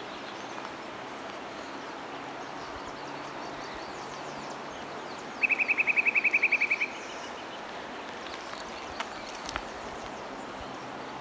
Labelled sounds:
Yellow-breasted Chat (Icteria virens)
- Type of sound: song